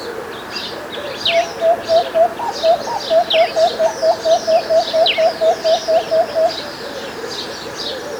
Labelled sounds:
Red-fronted Barbet (Tricholaema diademata)
- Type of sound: song
- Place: Naivasha East (near Naivasha), Naivasha, Nakuru County, Kenya
- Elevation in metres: 2100
- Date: 2023-06-13 06:30